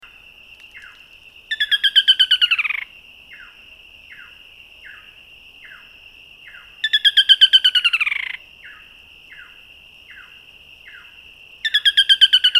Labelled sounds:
Buff-throated Foliage-gleaner (Automolus ochrolaemus)
- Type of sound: song
- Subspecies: pallidigularis
- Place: Clarita Botero, Ibagué, Tolima, Colombia
- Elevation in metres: 1700
- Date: 2011-07-01 07:45